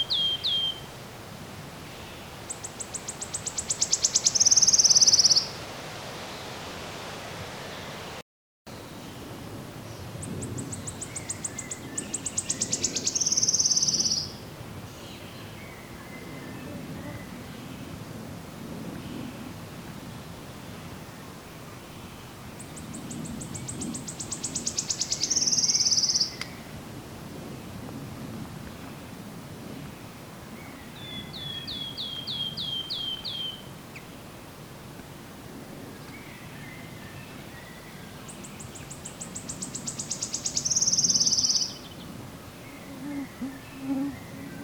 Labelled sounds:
Wood Warbler (Phylloscopus sibilatrix)
- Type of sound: song